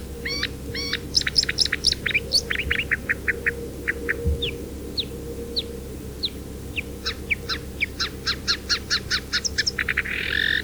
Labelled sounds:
Marsh Warbler (Acrocephalus palustris)